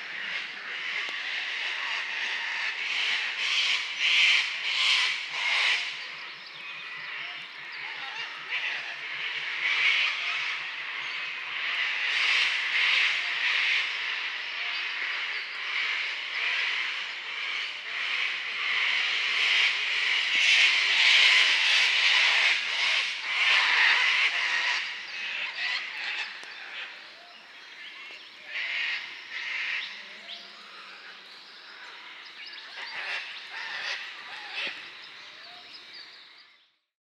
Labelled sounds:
Sulphur-crested Cockatoo (Cacatua galerita)
- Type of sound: call